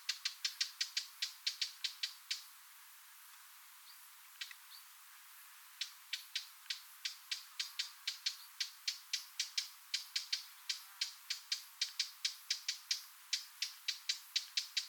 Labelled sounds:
Eurasian Blackcap (Sylvia atricapilla)
- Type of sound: alarm call